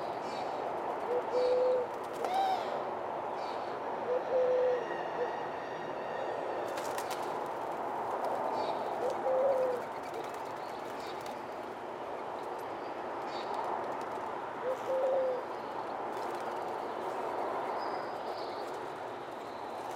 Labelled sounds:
Eurasian Collared Dove (Streptopelia decaocto)